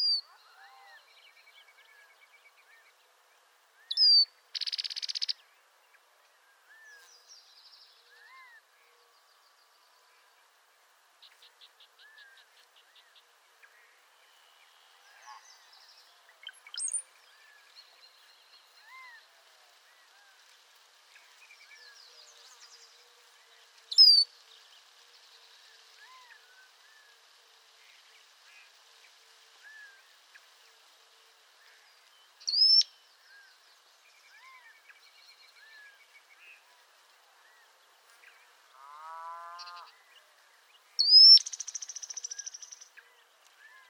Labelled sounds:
Brown-headed Cowbird (Molothrus ater)